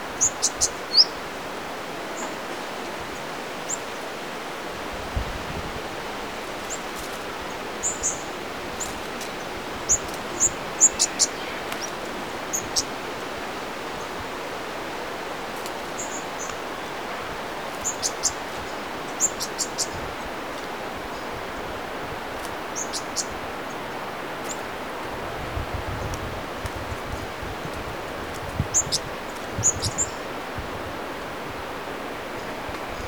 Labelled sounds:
Brown Thornbill (Acanthiza pusilla)
- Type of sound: call
- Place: Mapleton Falls NP, Mapleton, Queensland, Australia
- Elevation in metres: 400
- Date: 2015-07-12 13:24